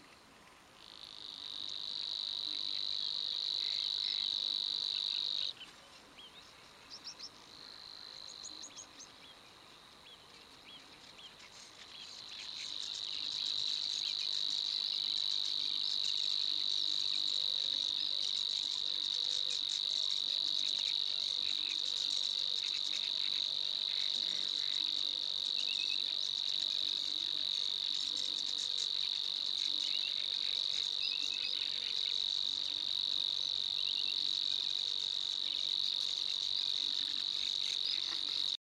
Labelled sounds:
Savi's Warbler (Locustella luscinioides)
- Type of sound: song